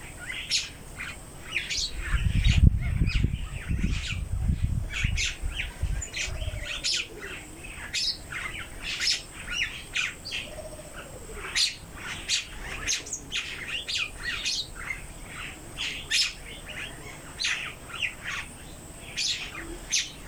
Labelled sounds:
Lesser Blue-eared Starling (Lamprotornis chloropterus)